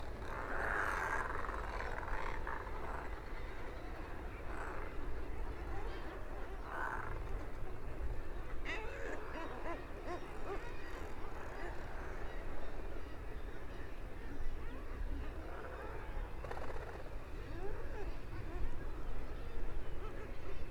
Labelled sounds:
Razorbill (Alca torda)
- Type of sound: call
- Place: Bempton, East Riding of Yorkshire, England, United Kingdom
- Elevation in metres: 70
- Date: 2016-04-10 06:16